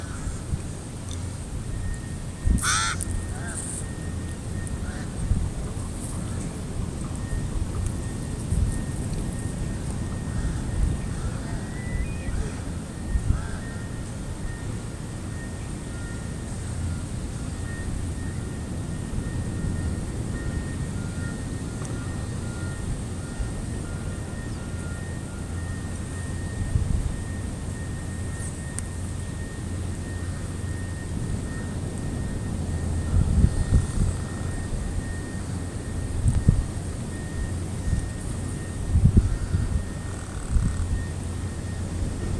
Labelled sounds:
Pied Crow (Corvus albus)
- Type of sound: call
- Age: adult
- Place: Cotonou, Cotonou, Littoral Department, Benin
- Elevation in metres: 0
- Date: 2024-01-22 11:09
- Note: Normalised sound recording Call and response of other crows. Rattle call at 0:32